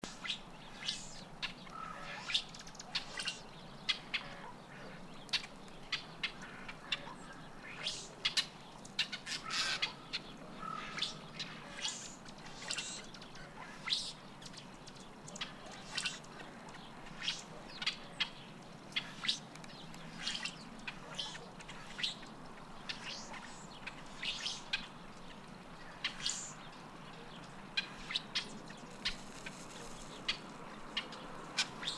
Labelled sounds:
Brewer's Blackbird (Euphagus cyanocephalus)